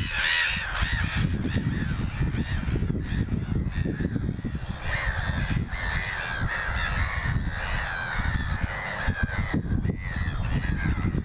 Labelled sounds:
Grey-headed Gull (Chroicocephalus cirrocephalus)
- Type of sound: call